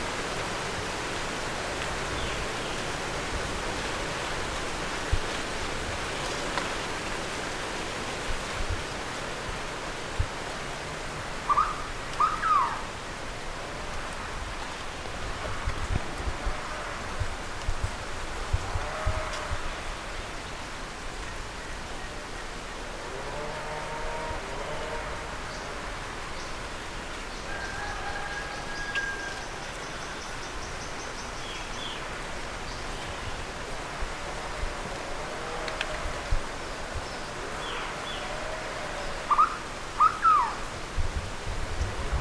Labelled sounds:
Hooded Berryeater (Carpornis cucullata)
- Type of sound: song